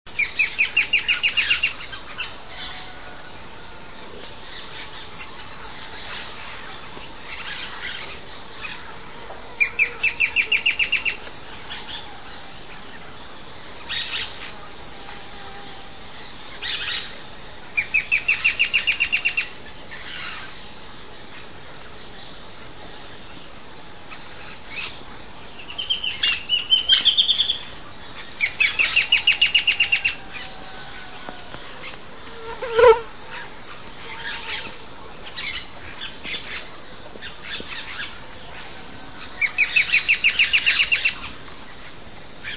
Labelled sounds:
Dusky Antbird (Cercomacroides tyrannina)
- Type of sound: song
- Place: Alamikangban, La Mosquitia, RAAN, Nicaragua
- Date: 2002-09-11